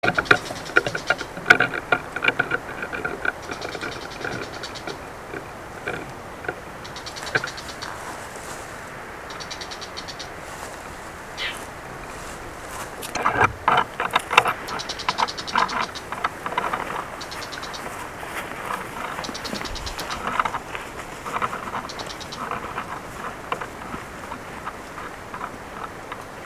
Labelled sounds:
Brown Shrike (Lanius cristatus)
- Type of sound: call
- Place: Khonuu, Momskiy Natsional'nyy Ulus, Sakha Republic, Russian Federation
- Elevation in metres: 200
- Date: 2018-07-19 09:30